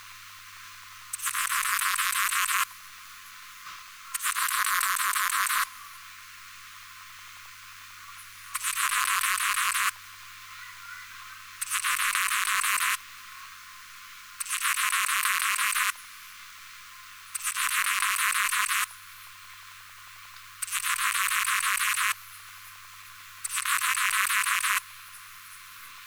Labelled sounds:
Pygmy Saddle Bush-cricket (Ephippiger ruffoi)
- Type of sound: calling song